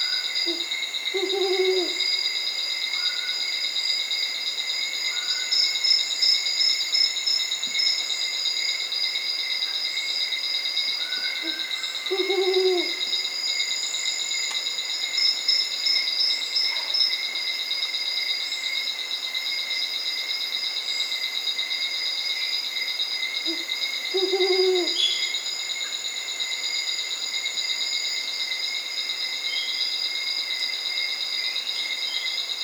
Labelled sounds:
Brown Wood Owl (Strix leptogrammica)
- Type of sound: song